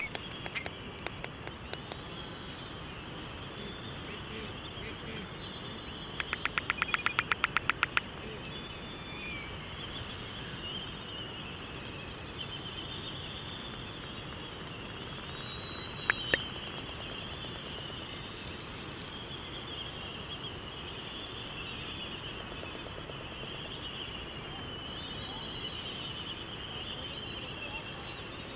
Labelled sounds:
Laysan Albatross (Phoebastria immutabilis)
- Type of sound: call
- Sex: female, male
- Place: Sand Island, Midway Atoll, United States
- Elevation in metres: 0
- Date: 1997-12-26
- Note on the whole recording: Laysan albatross and black-footed albatross soundscape ... unfiltered ... parabolic